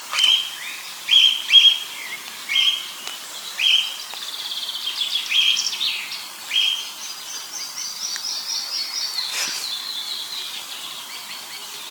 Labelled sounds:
Cockatiel (Nymphicus hollandicus)
- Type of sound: call
- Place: Westbarnim (near Mühlenbecker Land), Brandenburg, Germany
- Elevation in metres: 50
- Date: 2014-06-07 17:00